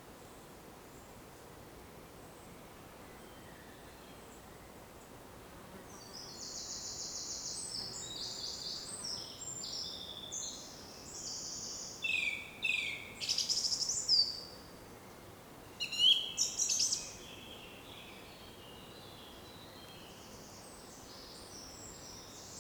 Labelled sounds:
Song Thrush (Turdus philomelos)
- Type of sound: song